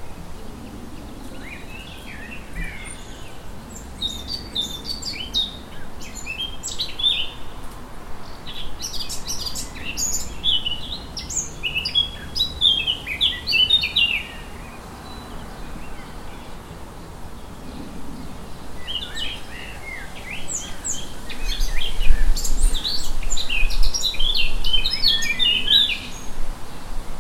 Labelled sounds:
Eurasian Blackcap (Sylvia atricapilla)
- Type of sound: song